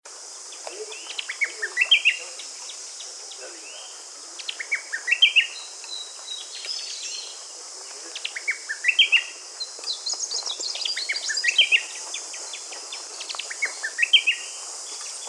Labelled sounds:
Archbold's Newtonia (Newtonia archboldi)
- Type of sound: song
- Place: Ifaty (Mossa park), ca 26 km N of Toliara, Toliara Prov., Madagascar
- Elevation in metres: 30
- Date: 2007-11-24 06:30